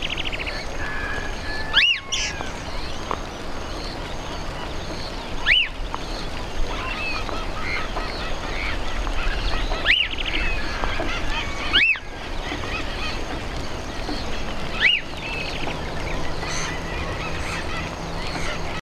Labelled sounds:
Lesser Elaenia (Elaenia chiriquensis)